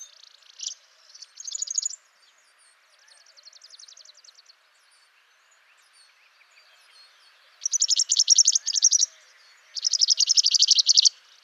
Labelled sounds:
Chipping Sparrow (Spizella passerina)
- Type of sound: subsong